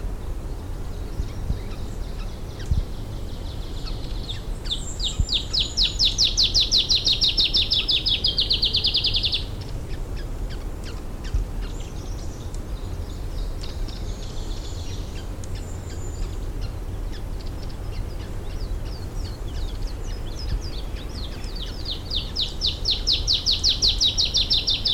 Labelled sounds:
Black-crested Warbler (Myiothlypis nigrocristata)